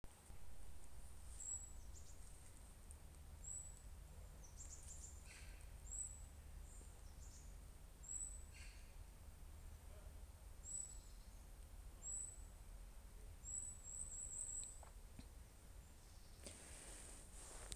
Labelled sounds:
Goldcrest (Regulus regulus)
- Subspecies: regulus
- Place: Botkyrka, Botkyrka Municipality, Stockholms län, Sweden
- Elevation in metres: 50
- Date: 2024-03-21 10:29